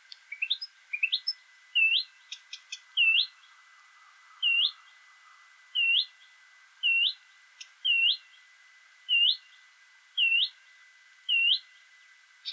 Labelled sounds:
Marsh Warbler (Acrocephalus palustris)
- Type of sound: song